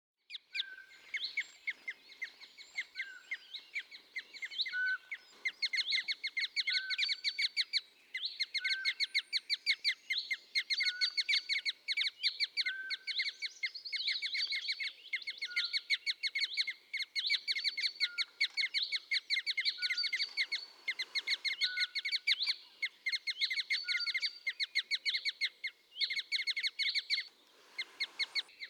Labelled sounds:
Red Crossbill (Loxia curvirostra)
- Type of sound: alarm call, call
- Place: Tivedens National Park, Västergötland, Sweden
- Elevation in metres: 170
- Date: 2016-05-19 05:39
- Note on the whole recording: Alarm for a pair of Pygmy Owl